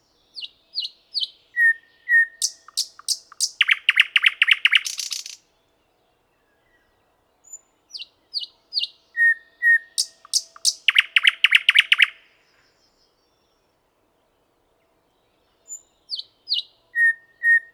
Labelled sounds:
Thrush Nightingale (Luscinia luscinia)
- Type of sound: song